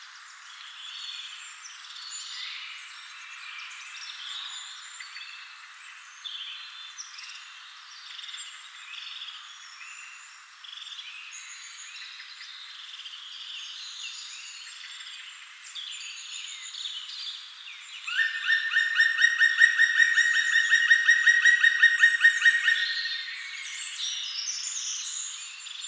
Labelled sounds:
Black Woodpecker (Dryocopus martius)
- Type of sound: song